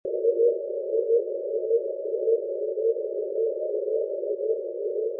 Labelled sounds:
Gilded Barbet (Capito auratus)
- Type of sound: song
- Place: La Selva Lodge, Sucumbios/Napo, Ecuador
- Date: 1990-07-27